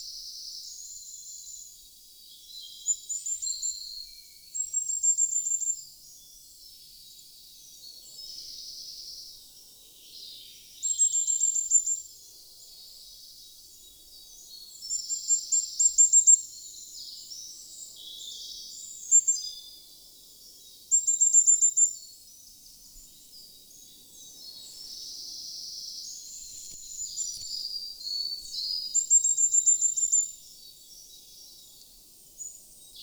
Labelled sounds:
Common Firecrest (Regulus ignicapilla)
- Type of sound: call